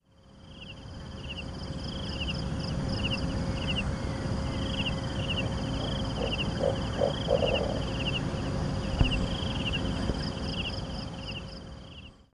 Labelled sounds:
Dusky Eagle-Owl (Bubo coromandus)
- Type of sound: call
- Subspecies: klossii
- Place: Sabak Bernam (near Sekinchan), Selangor, Malaysia
- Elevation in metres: 10
- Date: 2018-12-26 07:00